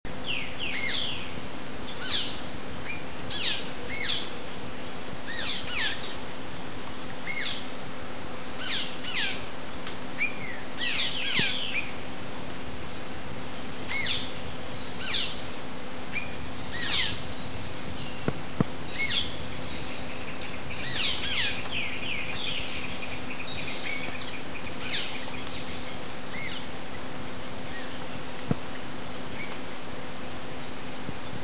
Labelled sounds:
Black-throated Grosbeak (Saltator fuliginosus)
- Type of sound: call
- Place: Itatiaia National Park, RJ, Brazil
- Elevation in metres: 950